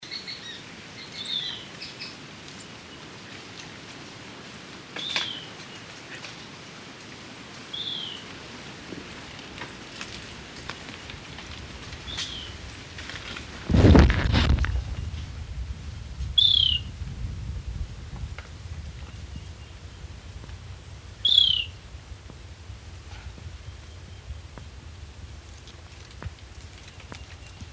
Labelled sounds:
Sierra Nevada Antpitta (Grallaria spatiator)
- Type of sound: call
- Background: Synallaxis fuscorufa (song), unidentified (high-pitched calls)
- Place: Magdalena: San Lorenzo ridge, Sierra Nevada de Santa Marta, Colombia
- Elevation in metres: 2580
- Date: 2007-02-04 07:15
- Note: Humid forest. Krabbe (2008) cut 6. Tape reference: B 468-470, 472-474